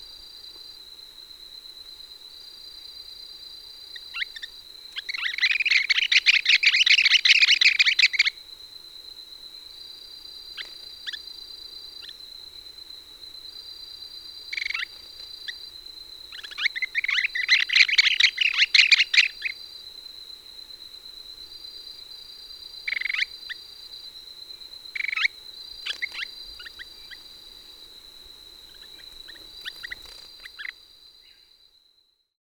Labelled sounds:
Yellow Tyrannulet (Capsiempis flaveola)